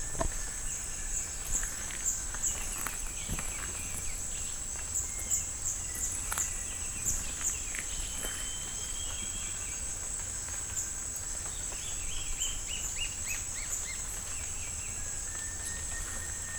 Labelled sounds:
White-flanked Antwren (Myrmotherula axillaris)
- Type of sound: song